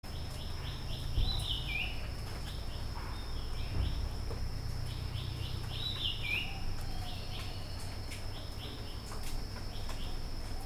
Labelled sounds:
Common Iora (Aegithina tiphia)
- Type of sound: song
- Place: Doi Pha Hom Pok National Park (near Mae Ai), Mae Ai District, Chiang Mai, Thailand
- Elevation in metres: 1500
- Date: 2018-11-05 06:00